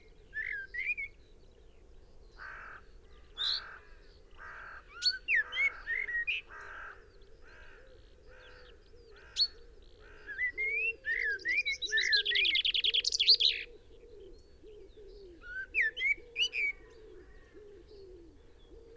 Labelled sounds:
Common Blackbird (Turdus merula)
- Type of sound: song